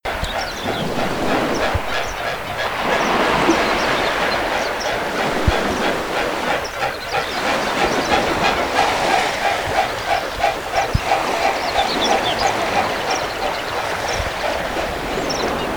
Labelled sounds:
Mute Swan (Cygnus olor)
- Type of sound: flight call
- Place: Gedser Odde, Gedser Point, most southern point of Scandinavia, Denmark
- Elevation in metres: 10
- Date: 2013-06-08 05:12
- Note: Sound from wing beat from a flyby flock - though ticked in the box for "flight call"